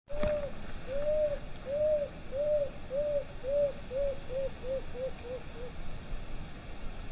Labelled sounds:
Makatea Fruit Dove (Ptilinopus chalcurus)
- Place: Rangiroa, Îles Tuamotu, Îles Tuamotu-Gambier, France
- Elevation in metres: 50
- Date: 2022-03-21 17:36
- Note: First part of song is cut off from recording. Apologies for the poor quality. Recorded with a cell phone and a tiny portable microphone. Unfortunately my regular recording app no longer worked, so I used the built-in voice recorder app. Therefore file quality would be low even not accounting for lack of proper equipment and skill on the part of the recordist. This may be the same bird or birds as my other recordings from approximately the same location and time. Note that location data is not exact. I can’t recall if the bird in the recording was seen, but I think that it was